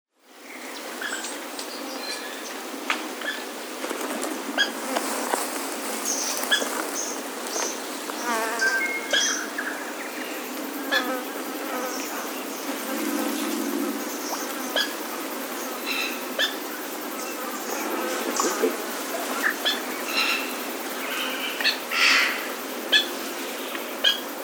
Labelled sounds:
Spotless Crake (Zapornia tabuensis)
- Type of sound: call
- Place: Tiritiri Matangi Island, New Zealand
- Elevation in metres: 60
- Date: 2016-11-23 14:30